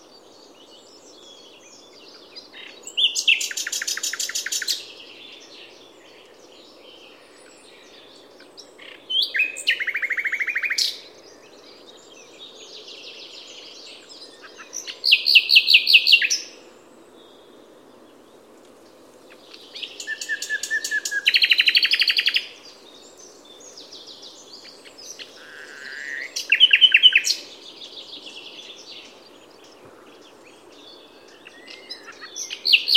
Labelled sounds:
Common Nightingale (Luscinia megarhynchos)
- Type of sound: song